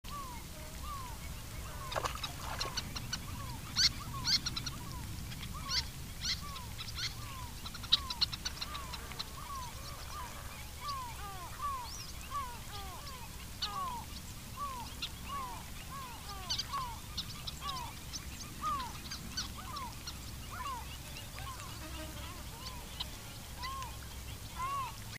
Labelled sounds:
Little Tern (Sternula albifrons)
- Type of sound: flight call
- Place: salinas de bonanza, sanlúcar de barrameda, cádiz, andalucía, Spain
- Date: 2016-06-18